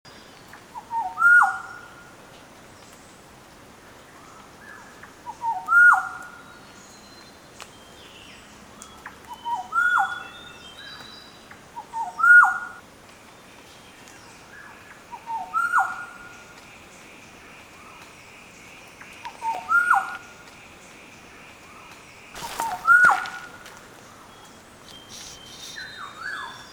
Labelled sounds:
Maroon Oriole (Oriolus traillii)
- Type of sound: song
- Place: Giang Ly trail, lower Bidoup NP, Lâm Đồng, Vietnam
- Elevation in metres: 1500
- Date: 2017-03-20 09:30